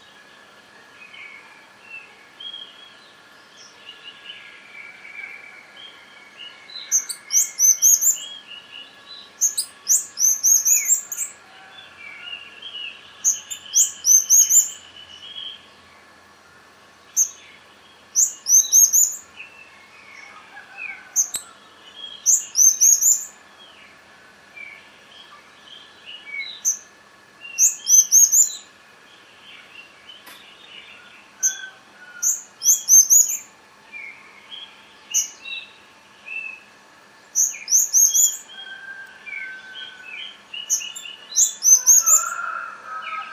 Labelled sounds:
Crowned Slaty Flycatcher (Griseotyrannus aurantioatrocristatus)
- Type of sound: song